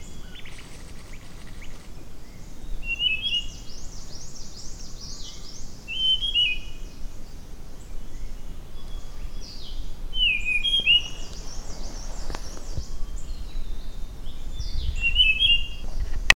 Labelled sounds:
Blue-fronted Robin (Cinclidium frontale)
- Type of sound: song